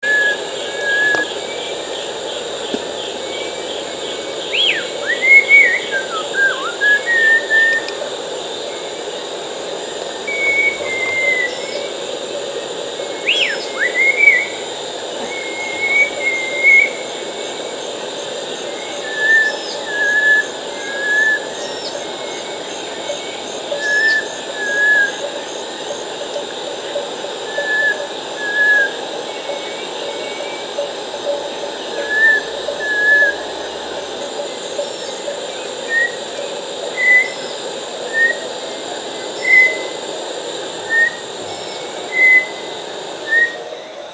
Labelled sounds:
Red-capped Robin-Chat (Cossypha natalensis)
- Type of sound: song
- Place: Messina (near Madimbo), Far North, Limpopo, South Africa
- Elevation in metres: 440
- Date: 2018-12-05 04:30